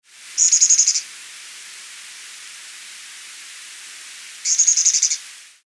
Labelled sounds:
Plain-mantled Tit-Spinetail (Leptasthenura aegithaloides)
- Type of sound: song
- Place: PN Lago Puelo, Chubut, Argentina
- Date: 1994-08-24